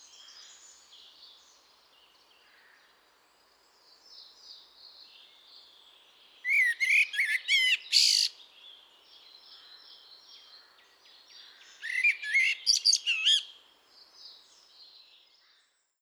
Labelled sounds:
Common Blackbird (Turdus merula)
- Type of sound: song